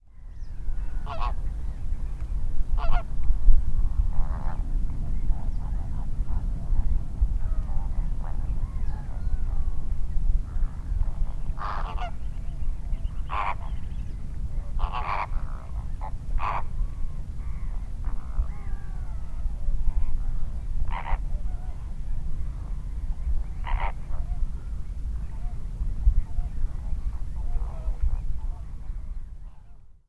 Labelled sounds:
Greater Flamingo (Phoenicopterus roseus)
- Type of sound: call
- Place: Baisse de cinq cent Francs, Camargue (Bouches du Rhône), France
- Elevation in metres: 2
- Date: 2012-09-11